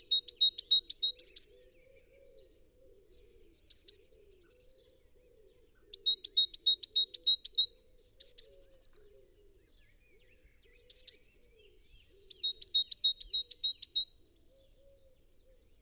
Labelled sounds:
Eurasian Blue Tit (Cyanistes caeruleus)
- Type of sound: song